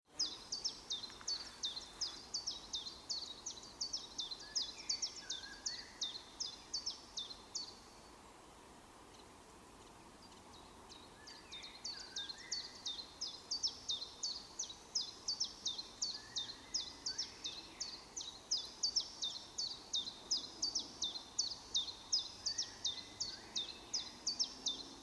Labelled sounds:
Common Chiffchaff (Phylloscopus collybita)
- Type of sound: song
- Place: Königstuhl Heidelberg, Germany
- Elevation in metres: 550
- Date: 2019-05-24 13:59